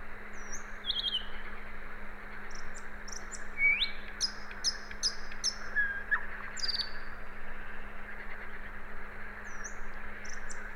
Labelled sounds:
Thrush Nightingale (Luscinia luscinia)
- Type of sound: song